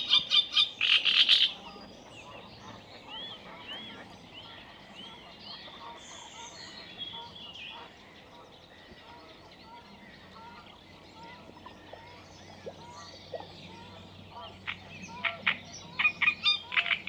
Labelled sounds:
Great Reed Warbler (Acrocephalus arundinaceus)
- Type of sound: song